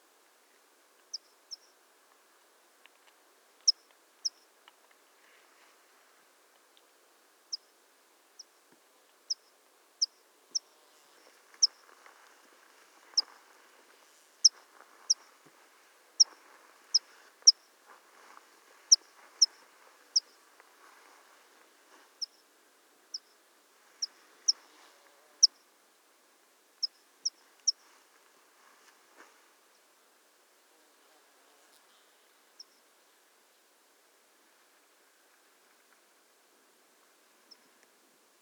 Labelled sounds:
Water Pipit (Anthus spinoletta)
- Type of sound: alarm call